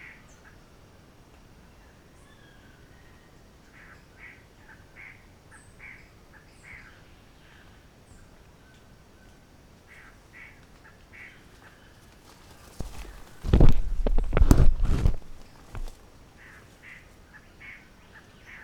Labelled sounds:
Grey Antbird (Cercomacra cinerascens)
- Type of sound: song